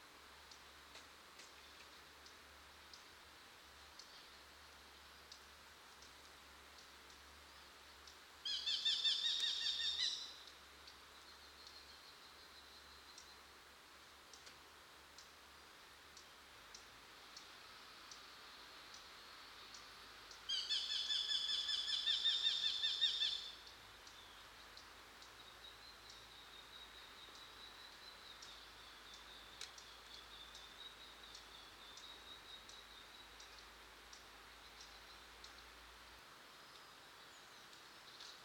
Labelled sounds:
Eurasian Hobby (Falco subbuteo)
- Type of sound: call